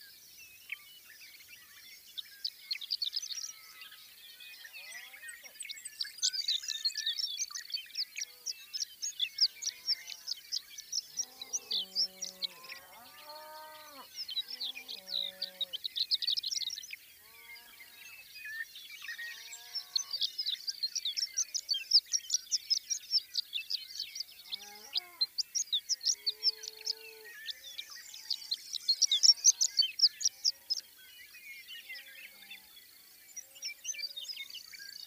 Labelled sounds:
Horned Lark (Eremophila alpestris)
- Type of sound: song